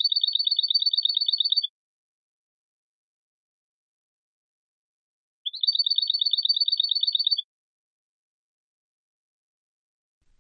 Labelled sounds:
European Goldfinch (Carduelis carduelis)
- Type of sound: song